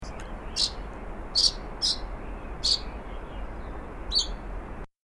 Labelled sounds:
Eurasian Crag Martin (Ptyonoprogne rupestris)
- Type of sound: song
- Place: Ayrues, Gedre, Hautes Pyrénées, France
- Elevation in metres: 1150
- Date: 2010-05-29